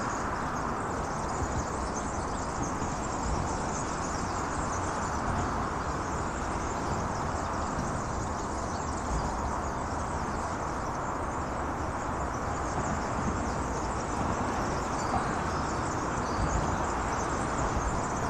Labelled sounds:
European Serin (Serinus serinus)
- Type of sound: song